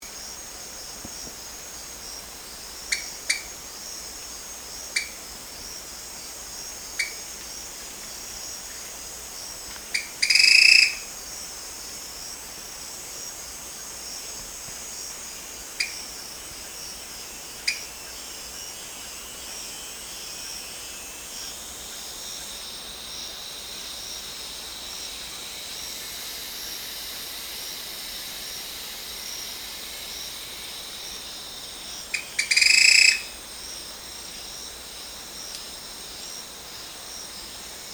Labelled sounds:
Helmeted Pygmy Tyrant (Lophotriccus galeatus)
- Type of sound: call, song
- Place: Cristalino Jungle Lodge, Alta Floresta, Mato Grosso, Brazil
- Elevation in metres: 260
- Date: 2018-08-18 11:00
- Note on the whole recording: about 20ft away in terra firme forest